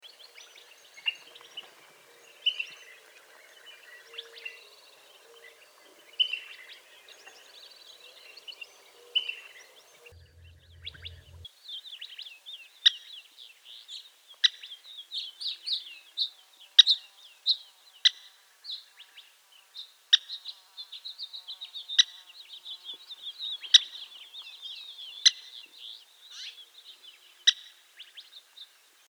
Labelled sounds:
Curve-billed Thrasher (Toxostoma curvirostre)
- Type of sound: call
- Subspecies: celsum
- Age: adult
- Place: Granite Gap, Hidalgo County, New Mexico, United States
- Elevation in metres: 1300
- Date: 2022-06-14 04:40
- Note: very faint bird off to the side, looks like Chiricahua vocal type; interval shortened at 0:10 for one call excerpted from a recording at 0450 hours at the same spot; interval shortened at 0:12 from 0456 hours, several very faint calls from same area